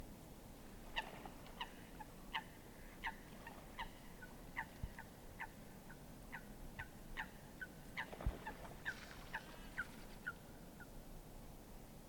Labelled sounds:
Eurasian Coot (Fulica atra)
- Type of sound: call
- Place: Trunvel, Tréogat, Finistere, Brittany, France
- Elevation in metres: 0
- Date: 2022-03-04 20:23